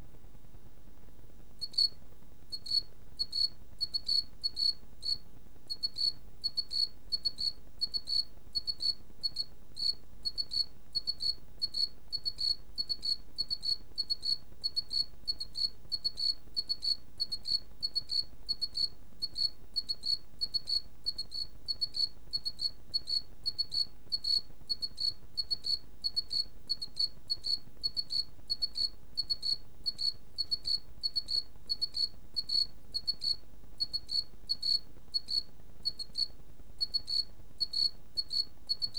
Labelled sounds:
Truljalia versicolor
- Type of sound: calling song
- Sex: male
- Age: adult
- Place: Chiang Mai, foothills of Doi Suthep, Huei Kaeo to Monthatarn Waterfall, Thailand
- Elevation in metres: 450
- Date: 1997-05-04 23:00
- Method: studio recording
- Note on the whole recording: Filename: 0855trul.wav; light: dark; tape no.: SO3/97; filter: cut below 500 Hz; unterbrochener Gesang